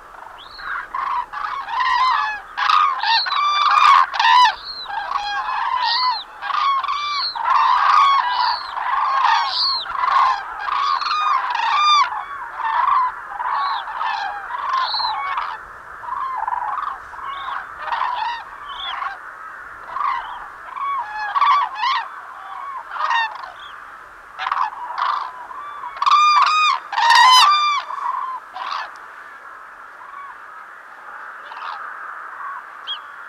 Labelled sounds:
Black-necked Crane (Grus nigricollis)
- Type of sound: flight call